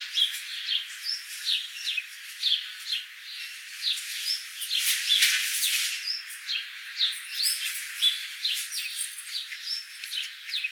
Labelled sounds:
House Sparrow (Passer domesticus)
- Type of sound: call, song
- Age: juvenile
- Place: Augsburg, Vogelmauer 13, Germany
- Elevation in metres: 480
- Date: 2015-03-20 12:30
- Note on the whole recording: & juvenlie ... In my backhouse - neighberhoods garden ---- most probably the quite sharp calls: is juvenile